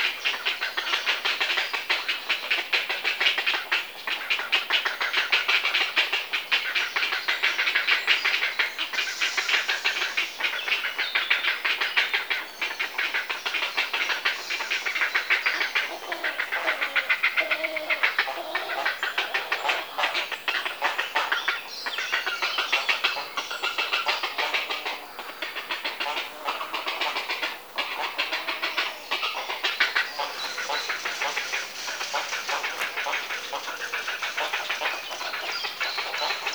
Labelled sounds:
Grey Heron (Ardea cinerea)